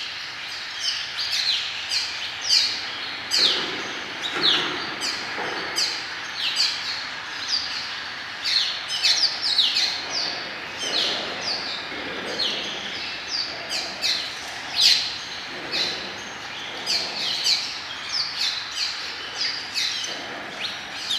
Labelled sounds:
Cave Swallow (Petrochelidon fulva)